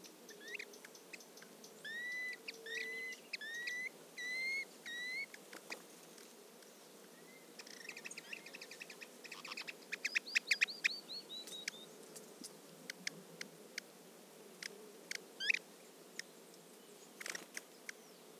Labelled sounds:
Planalto Tyrannulet (Phyllomyias fasciatus)